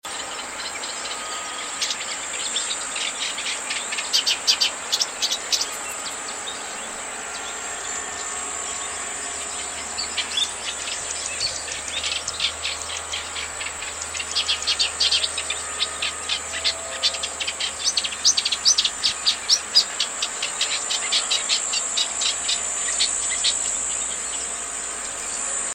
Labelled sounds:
African Reed Warbler (Acrocephalus baeticatus)
- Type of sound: call
- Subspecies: hallae
- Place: Windhoek, Namibia
- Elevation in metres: 1670
- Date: 2009-11-18 09:51